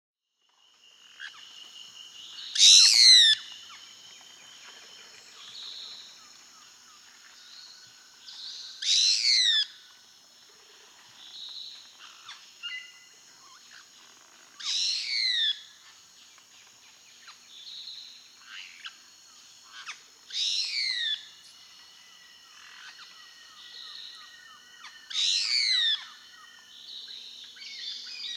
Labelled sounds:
Black-headed Parrot (Pionites melanocephalus)
- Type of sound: call, call perched
- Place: Colakreek, Para, Suriname
- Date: 2014-03-22 08:00